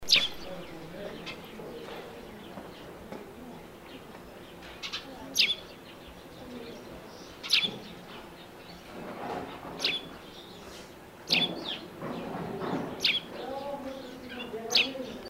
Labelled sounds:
Eurasian Tree Sparrow (Passer montanus)
- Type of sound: call
- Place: Wangdue Phodrang, Wangdue Phodrang, Bhutan
- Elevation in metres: 1200
- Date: 2012-11-07 17:00
- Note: A bird calling from under the eaves of the lodge